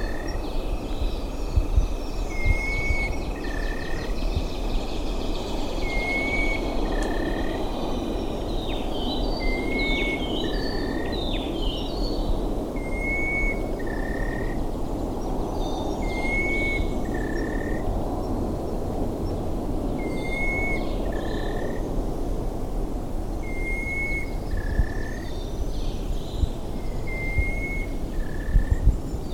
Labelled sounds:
Muisca Antpitta (Grallaria rufula)